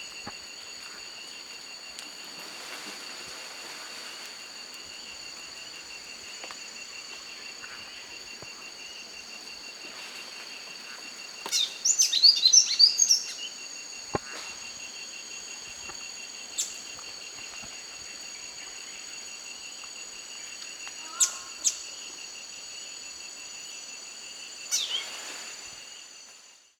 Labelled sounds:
Green-headed Sunbird (Cyanomitra verticalis)